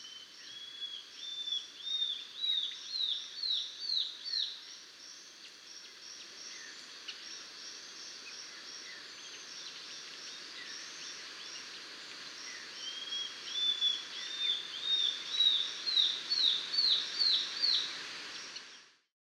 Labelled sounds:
Grey Antwren (Myrmotherula menetriesii)
- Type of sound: song